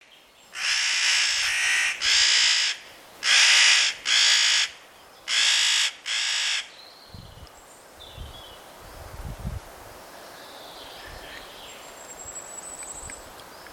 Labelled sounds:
Spotted Nutcracker (Nucifraga caryocatactes)
- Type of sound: alarm call, call
- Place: Mokerc, Ig, Ljubljana, Slovenia
- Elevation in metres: 750
- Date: 2022-04-16 09:00